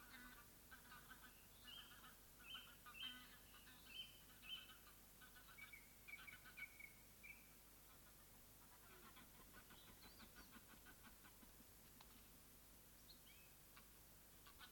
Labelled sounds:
Song Thrush (Turdus philomelos)
- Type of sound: song